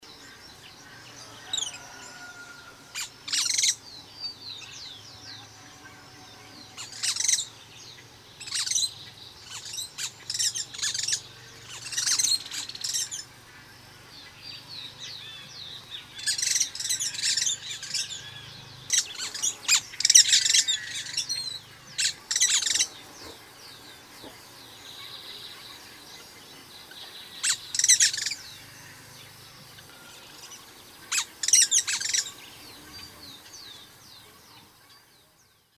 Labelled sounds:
Crested Becard (Pachyramphus validus)
- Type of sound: song
- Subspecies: validus
- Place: Cunha. Sítio Paraitinga, Brazil
- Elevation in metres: 780
- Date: 2002-12-31 09:20
- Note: Area around farmhouse. Natural vocalizations by bird(s) in a small tree in pasture. One male and two female plumaged birds seen. Male appeared to be silent